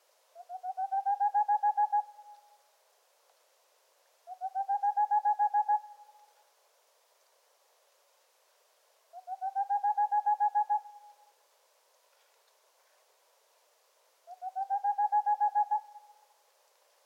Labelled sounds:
Boreal Owl (Aegolius funereus)
- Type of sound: song
- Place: Signaldalen, Storfjord, Troms, Norway
- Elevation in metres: 90
- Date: 2015-03-16 21:00
- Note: Zoom H6 Telinga stereo handheld, -12C and crispy snow on ground. Distance ab. 15 meters